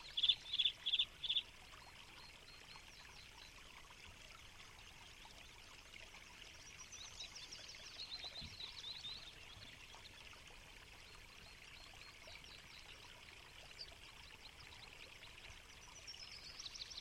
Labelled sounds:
Bluethroat (Luscinia svecica)
- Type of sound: song